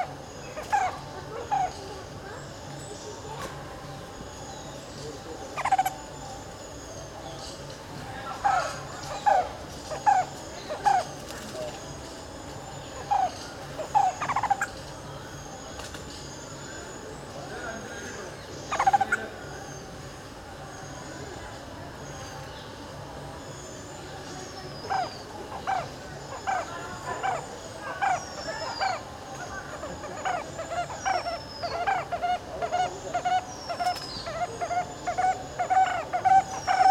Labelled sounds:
Brown-headed Barbet (Psilopogon zeylanicus)